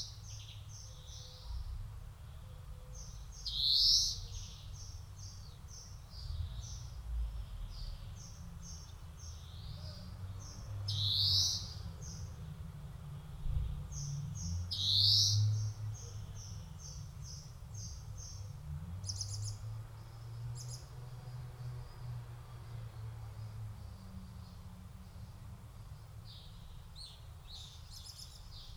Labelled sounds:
European Greenfinch (Chloris chloris)
- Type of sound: song